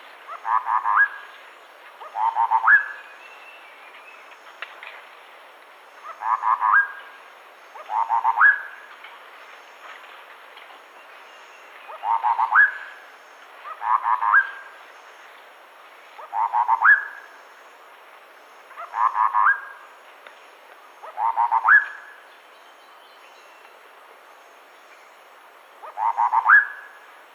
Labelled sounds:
White-browed Scimitar Babbler (Pomatorhinus schisticeps)